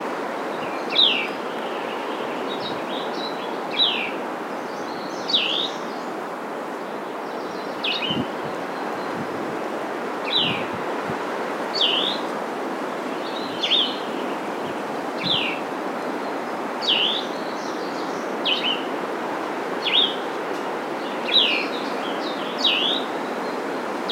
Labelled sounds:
Cassin's Vireo (Vireo cassinii)
- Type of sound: song
- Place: Big Rock Creek Road, San Gabriel Mountains, Los Angeles County, California, United States
- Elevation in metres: 1800
- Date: 2019-06-15 16:53
- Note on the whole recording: Recorded at a range of about 7 meters while the bird was in thick canyon live oak. Also seen and photographed. Recorded in windy conditions. Equipment: Sony PCM-M10 and a Sennheiser ME67